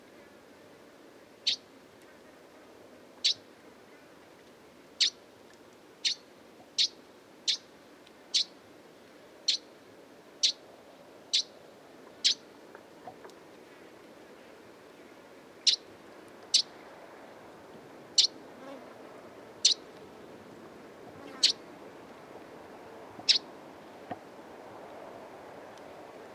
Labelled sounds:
Plain Leaf Warbler (Phylloscopus neglectus)
- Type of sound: call
- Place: Ad Dakhiliyah Governorate, Oman
- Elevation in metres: 850
- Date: 2012-12-12 13:30